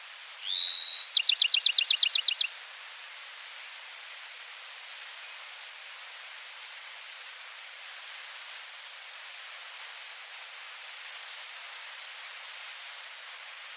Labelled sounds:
Bachman's Sparrow (Peucaea aestivalis)
- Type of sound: song